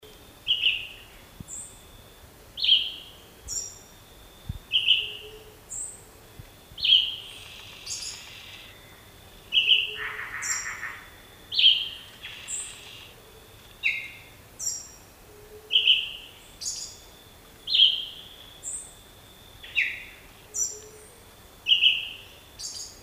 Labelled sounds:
Black-hooded Thrush (Turdus olivater)
- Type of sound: song
- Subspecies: sanctaemartae
- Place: RNA El Dorado, Sierra de Santa Marta, Magdalena, Colombia
- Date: 2009-01-30 17:30